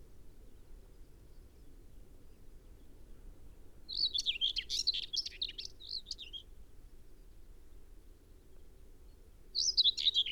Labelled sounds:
Common Whitethroat (Curruca communis)
- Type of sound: song